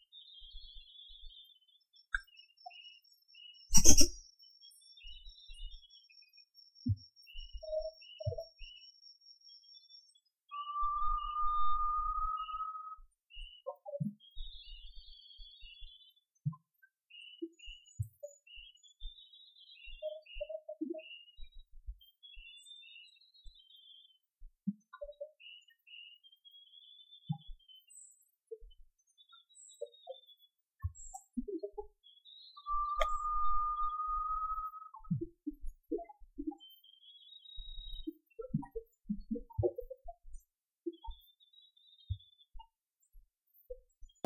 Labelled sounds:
Grey-legged Tinamou (Crypturellus duidae)
- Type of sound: song